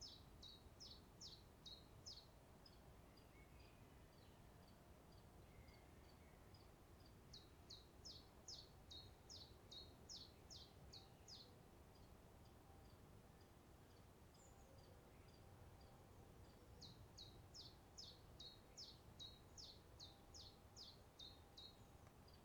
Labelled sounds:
Common Chiffchaff (Phylloscopus collybita)